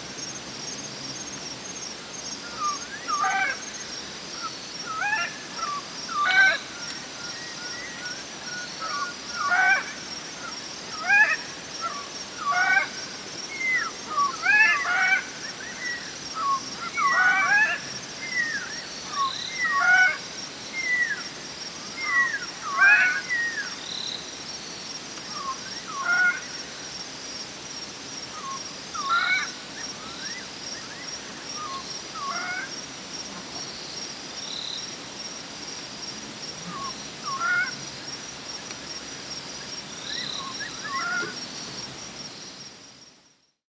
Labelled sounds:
Bronze-winged Courser (Rhinoptilus chalcopterus)
- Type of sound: call